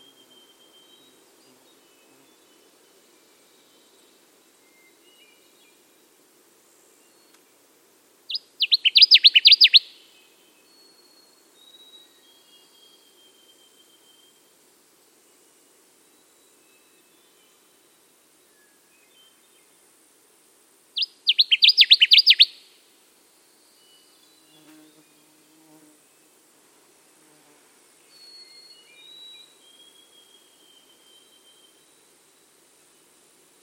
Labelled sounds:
Connecticut Warbler (Oporornis agilis)
- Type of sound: song